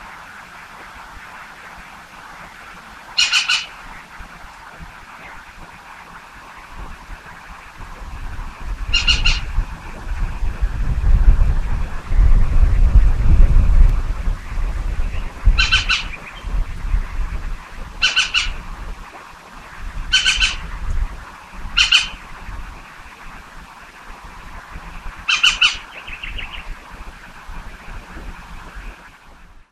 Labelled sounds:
European Green Woodpecker (Picus viridis)
- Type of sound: call